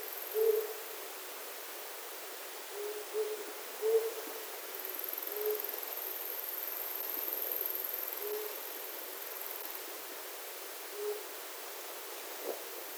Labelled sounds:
Flammulated Owl (Psiloscops flammeolus)
- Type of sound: call